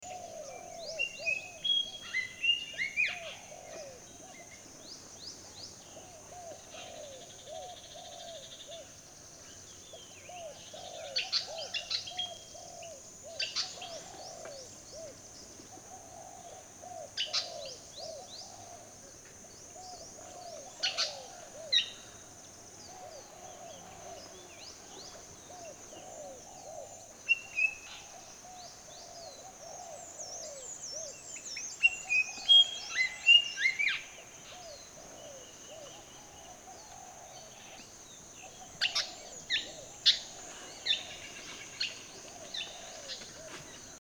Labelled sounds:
White-browed Fantail (Rhipidura aureola)
- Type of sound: song
- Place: Prey Veng, Preah Vihear, Cambodia
- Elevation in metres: 90
- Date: 2012-12-26 08:17